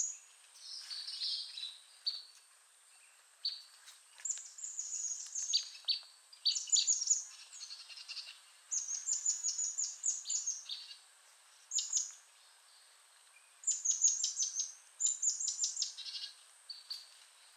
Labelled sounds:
Bridled Titmouse (Baeolophus wollweberi)